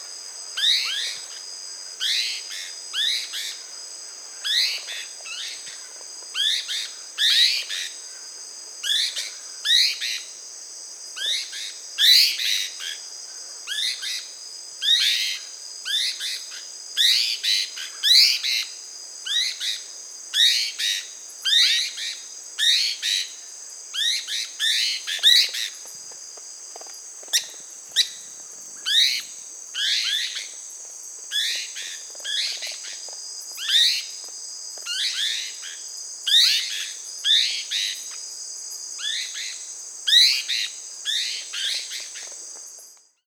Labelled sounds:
Lesser Kiskadee (Philohydor lictor)
- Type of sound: call
- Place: Sani Lodge, Sucumbíos, Ecuador
- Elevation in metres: 240
- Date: 2019-05-07 17:30